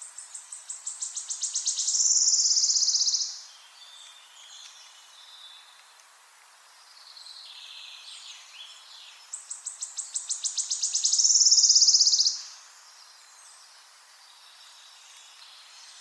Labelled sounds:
Wood Warbler (Phylloscopus sibilatrix)